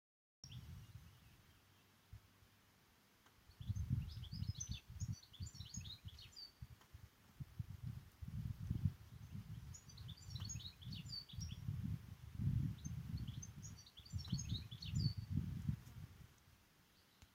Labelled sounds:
European Goldfinch (Carduelis carduelis)
- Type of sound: song
- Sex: male
- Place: Talla (Capraia), Provincia di Arezzo, Toscana, Italy
- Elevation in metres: 650
- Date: 2020-07-13 16:00